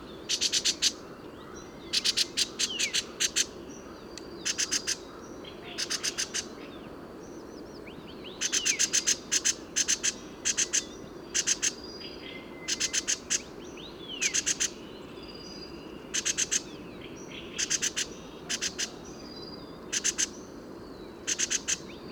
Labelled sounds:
Green-backed Tit (Parus monticolus)
- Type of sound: call
- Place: Nanheng, Taiwan
- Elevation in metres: 1500
- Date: 2020-04-15 07:00